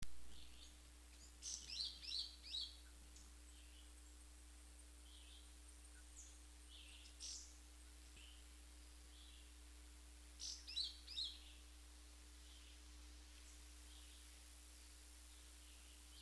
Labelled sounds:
Yellow-green Grosbeak (Caryothraustes canadensis)
- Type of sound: song
- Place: Road to Taboquinhas near RPPN Pedra do Sabiá, Itacaré, Bahia, Brazil
- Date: 2009-02-15 12:10